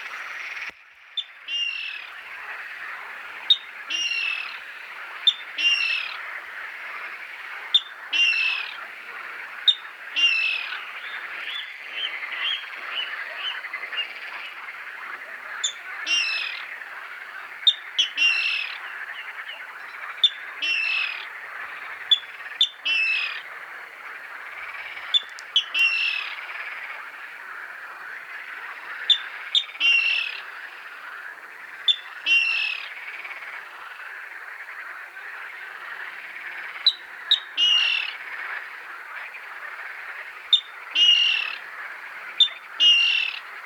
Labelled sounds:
Water Rail (Rallus aquaticus)
- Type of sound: call